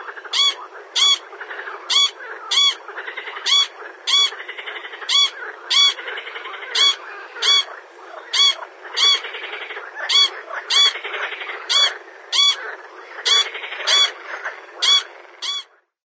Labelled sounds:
Corn Crake (Crex crex)
- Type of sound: call